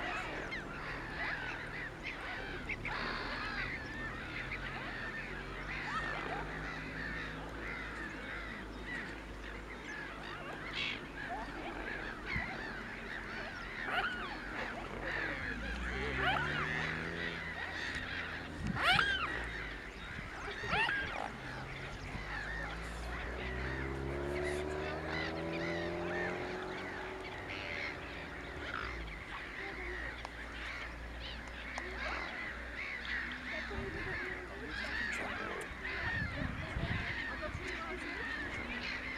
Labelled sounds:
Mute Swan (Cygnus olor)
- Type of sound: call